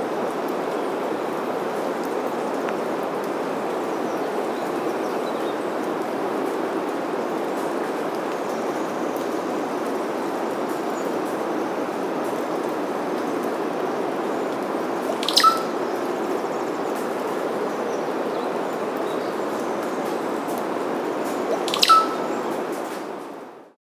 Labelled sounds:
Russet-backed Oropendola (Psarocolius angustifrons)
- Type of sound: call